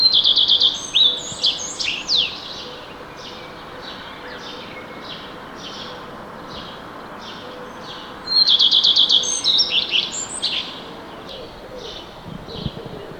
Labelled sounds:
Common Redstart (Phoenicurus phoenicurus)
- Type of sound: song
- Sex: male
- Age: adult
- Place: Chalon-sur-Saône, Saône-et-Loire, Bourgogne-Franche-Comté, France
- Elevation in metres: 190
- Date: 2020-04-22 06:30